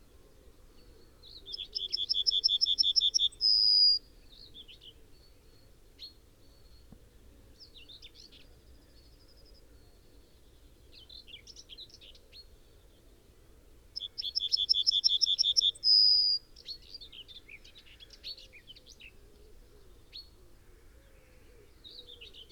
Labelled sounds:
Yellowhammer (Emberiza citrinella)
- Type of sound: song
- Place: Ryedale District (near Helperthorpe), North Yorkshire, England, United Kingdom
- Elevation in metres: 80
- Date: 2015-06-24 05:31